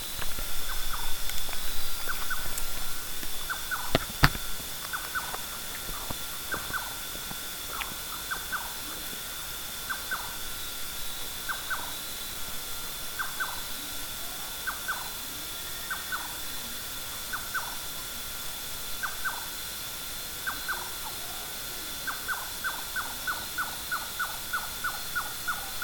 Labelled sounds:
Philippine Nightjar (Caprimulgus manillensis)
- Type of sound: call
- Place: Twin Lakes Negros, Philippines
- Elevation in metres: 900
- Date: 2019-04-26 19:30